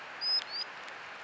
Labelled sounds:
Common Sandpiper (Actitis hypoleucos)
- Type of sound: nocturnal flight call
- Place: Cost ar Reun, Ouessant, Finistère, Bretagne, France
- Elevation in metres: 20
- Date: 2019-09-22 02:00